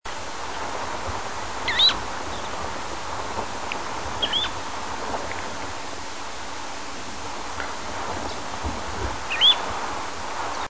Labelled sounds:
Semipalmated Plover (Charadrius semipalmatus)
- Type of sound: call
- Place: Icapuí, Ceará State, Brazil
- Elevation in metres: 0
- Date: 2006-09-09 11:25